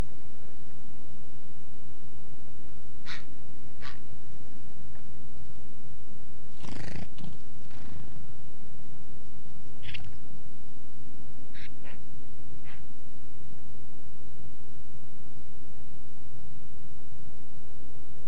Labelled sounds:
Grey Heron (Ardea cinerea)
- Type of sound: flight call
- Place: Carne, Wexford, County Wexford, Ireland
- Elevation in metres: 0
- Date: 2022-12-08 08:00